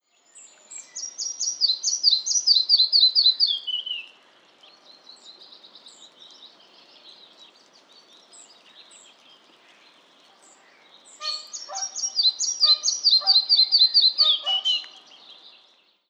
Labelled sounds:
Red-breasted Flycatcher (Ficedula parva)
- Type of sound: song
- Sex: male
- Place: Holmögadd, Västerbottens län, Sweden
- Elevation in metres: 0
- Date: 2022-05-26 08:00